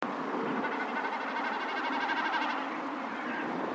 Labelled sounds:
Common Snipe (Gallinago gallinago)
- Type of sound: song
- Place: Saltfjärden, Kirkkonummi, Uusimaa, Finland
- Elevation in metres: 10
- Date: 2015-04-30 19:30